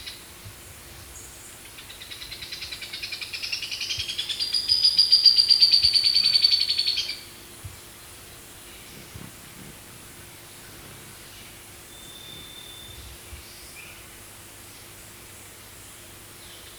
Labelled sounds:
Buff-fronted Foliage-gleaner (Dendroma rufa)
- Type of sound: song